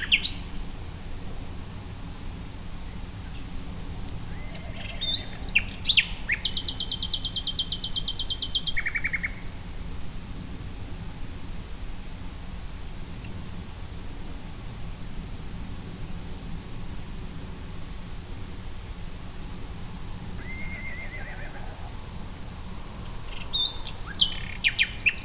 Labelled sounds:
Common Nightingale (Luscinia megarhynchos)
- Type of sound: song